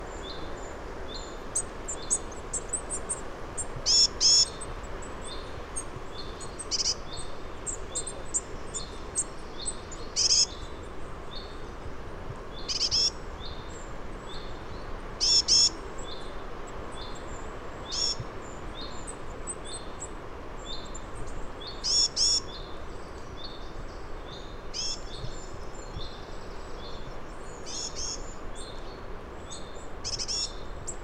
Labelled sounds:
Coal Tit (Periparus ater)
- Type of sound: call
- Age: juvenile
- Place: Ireland (near Buttevant), Cork, County Cork, Ireland
- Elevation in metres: 90
- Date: 2021-06-19 18:00